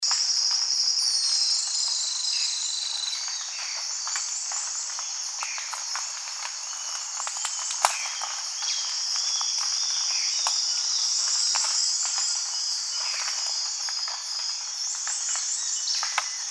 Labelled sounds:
White-chested Puffbird (Malacoptila fusca)
- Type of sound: song
- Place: Sacha Lodge, Sucumbios, Ecuador
- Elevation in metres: 250
- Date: 2009-02-26 06:55
- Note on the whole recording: Response to playback a bird perched about 5m up in understory of humid transitional forest. Switched tail from side to side in agitation